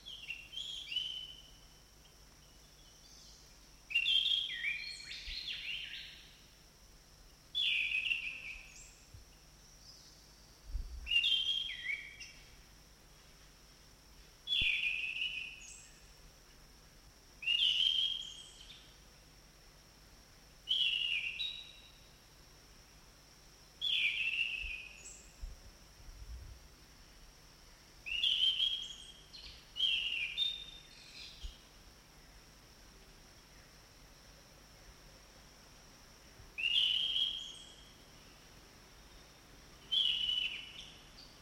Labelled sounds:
Orange-sided Thrush (Geokichla peronii)
- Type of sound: song